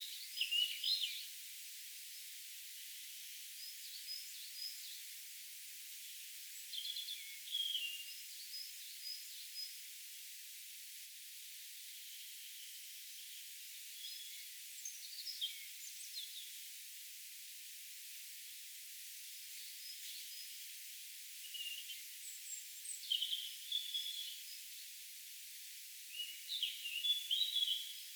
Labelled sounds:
European Robin (Erithacus rubecula)
- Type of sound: song
- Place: Near Neuburg an d. Donau, Germany
- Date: 2015-05-09 13:30
- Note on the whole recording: "part 1 of 4" -- in mixed forest --10 km south of 'Neuburg/Donau Bavaria'-- sound was trapped!! ...."Vielen Dank an Hr. Maximilian R., der meinen recorder Vorort brachte!" -- "other parts of this cut" see XC248075